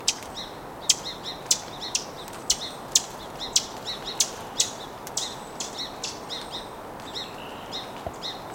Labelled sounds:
Red Fox Sparrow (Passerella iliaca)
- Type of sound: call
- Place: Redwood Creek Trailnead, Humboldt County, California, United States
- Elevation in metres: 30
- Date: 2016-12-27 12:00